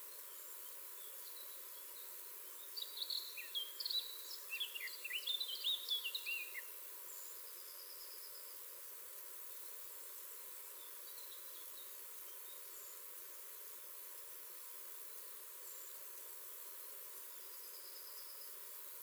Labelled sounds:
Eurasian Blackcap (Sylvia atricapilla)
- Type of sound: song